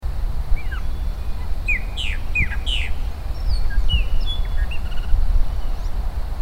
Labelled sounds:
Chopi Blackbird (Gnorimopsar chopi)
- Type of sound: song
- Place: Três Lagoas, Mato Grosso do Sul, Brazil
- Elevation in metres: 320
- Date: 2011-08-16 08:00
- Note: Casa da Floresta - FNJV 29701